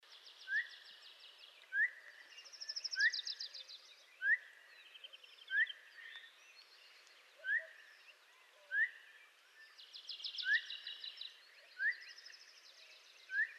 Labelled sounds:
Phainopepla (Phainopepla nitens)
- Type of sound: call
- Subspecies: lepida
- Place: Portal, Arizona, United States
- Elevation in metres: 1400
- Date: 2015-06-01 05:13